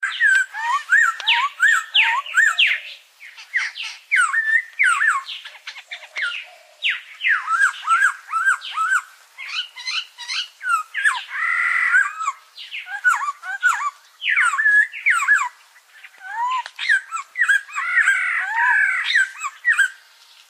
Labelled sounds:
Chestnut-backed Laughingthrush (Pterorhinus nuchalis)
- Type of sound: call, song
- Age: adult
- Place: Digboi Oilfields, Assam, India
- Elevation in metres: 180
- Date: 2010-12-21 09:00